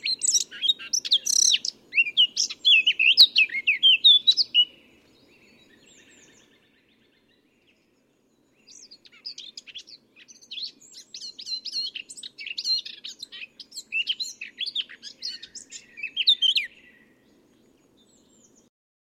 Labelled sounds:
Eurasian Blackcap (Sylvia atricapilla)
- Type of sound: song